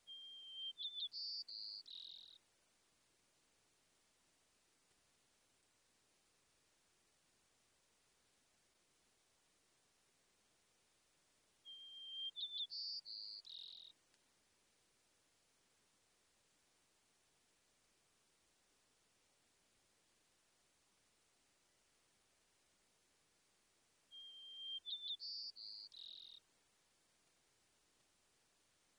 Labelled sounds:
White-crowned Sparrow (Zonotrichia leucophrys)
- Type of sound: song